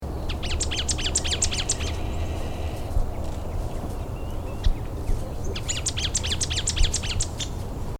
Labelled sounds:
Stripe-headed Sparrow (Peucaea ruficauda)
- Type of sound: song
- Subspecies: ruficauda
- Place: Mex Jalisco Volcano Colima foothills, Mexico
- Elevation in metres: 600